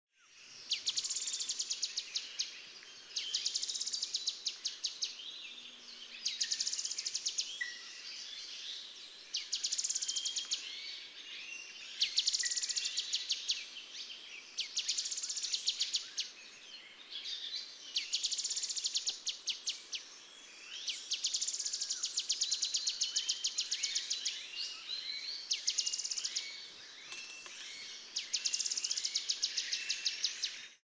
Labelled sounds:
Grey-headed Canary-flycatcher (Culicicapa ceylonensis)
- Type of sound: call
- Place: Sattal, Nainital, Uttarakhand, India
- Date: 2019-04-15 07:00